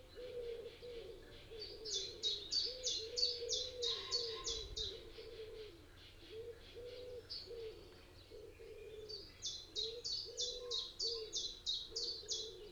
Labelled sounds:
Common Chiffchaff (Phylloscopus collybita)
- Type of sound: song